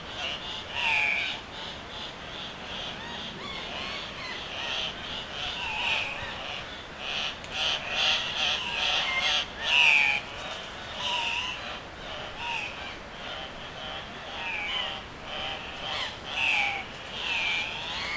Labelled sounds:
Andean Cock-of-the-rock (Rupicola peruvianus)
- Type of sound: call